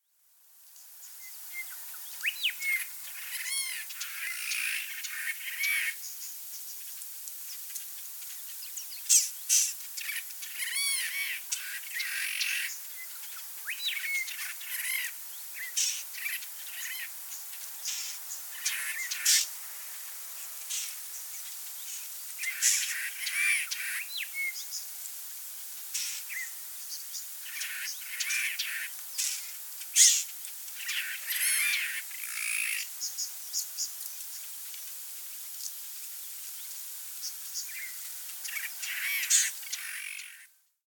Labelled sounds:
White-browed Babbler (Pomatostomus superciliosus)
- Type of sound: call
- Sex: female, male
- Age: adult
- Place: Kinchina Conservation Park, White Hill, The Rural City of Murray Bridge, South Australia, Australia
- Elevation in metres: 130
- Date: 2021-07-30 10:00
- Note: A family group in their territory most agitated with a pesky pallid cuckoo which was hanging around in the vicinity of the babbler`s nest